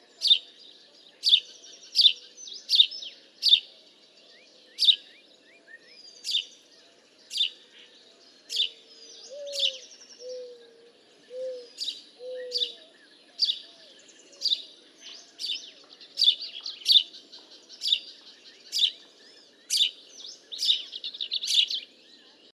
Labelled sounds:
House Sparrow (Passer domesticus)
- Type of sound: call